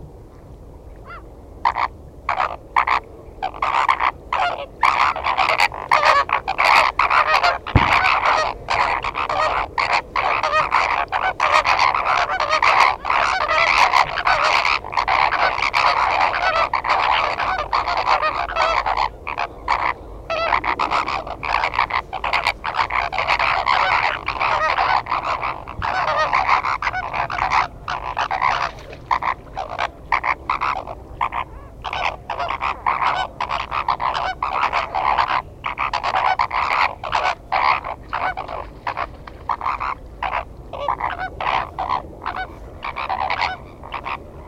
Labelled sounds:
Greater Flamingo (Phoenicopterus roseus)
- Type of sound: call